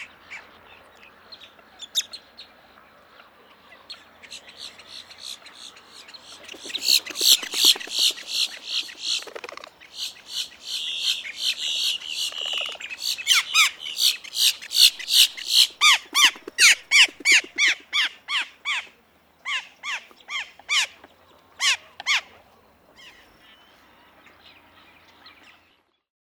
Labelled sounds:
Boat-tailed Grackle (Quiscalus major)